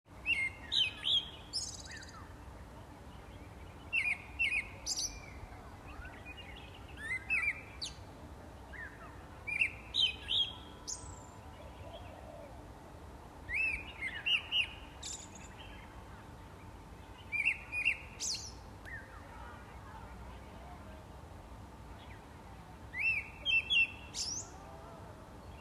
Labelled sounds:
Black-breasted Thrush (Turdus dissimilis)
- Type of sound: imitation, song
- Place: Nanmenxincun, Dali, Yunnan, China
- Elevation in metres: 2100
- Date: 2022-04-12 19:34